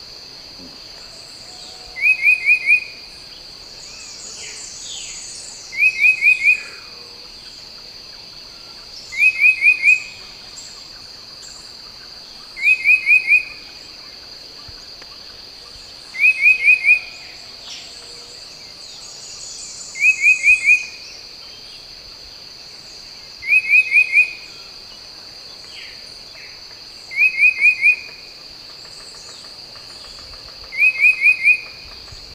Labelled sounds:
Yellow-browed Shrike-Vireo (Vireolanius eximius)
- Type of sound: song